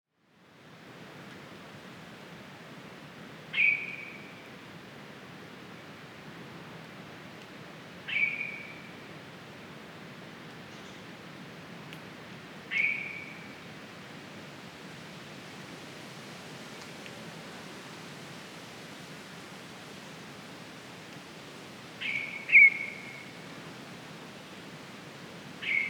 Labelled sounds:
Grey Shrikethrush (Colluricincla harmonica)
- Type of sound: call, song
- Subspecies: harmonica
- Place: The Pilliga, New South Wales, Australia
- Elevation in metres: 320
- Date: 2020-06-27 15:30